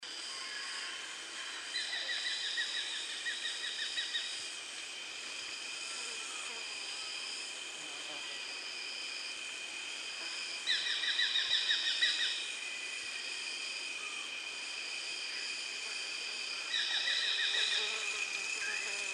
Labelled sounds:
Bat Falcon (Falco rufigularis)
- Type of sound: song
- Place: Parque Estadual Chandless, Santa Rosa do Purus, Acre, Brazil
- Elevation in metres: 250
- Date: 2008-08-08 17:35
- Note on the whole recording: DCB 631-12